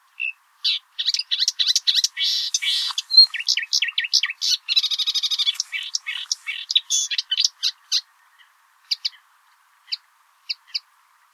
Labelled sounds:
Marsh Warbler (Acrocephalus palustris)
- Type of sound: song